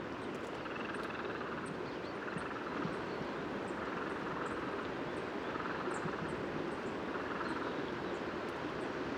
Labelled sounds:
Great Egret (Ardea alba)
- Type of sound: flight call
- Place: Dajia River, Taiwan
- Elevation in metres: 1700
- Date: 2020-01-21 10:00